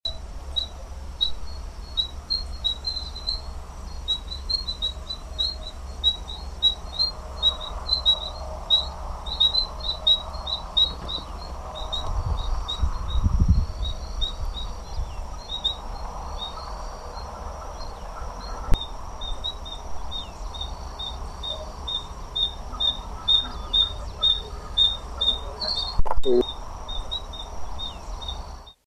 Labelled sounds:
Dwarf Tinamou (Taoniscus nanus)
- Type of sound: song
- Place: bushy savana-near Rio São Marcos-Cristalina-GO, Brazil
- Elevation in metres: 870
- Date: 2004-08-19 16:30
- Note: canto de acasalamento